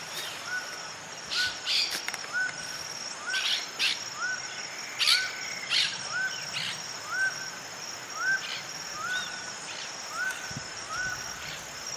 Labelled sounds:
Laughing Falcon (Herpetotheres cachinnans)
- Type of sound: song
- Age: adult
- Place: Monte Alegre, Comunidade Tinguizal Kalunga, Goiás, Brazil
- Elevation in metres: 460
- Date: 2023-03-25 9:28
- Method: in the hand